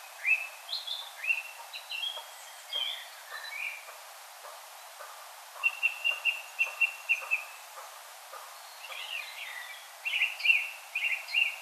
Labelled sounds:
Song Thrush (Turdus philomelos)
- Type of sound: song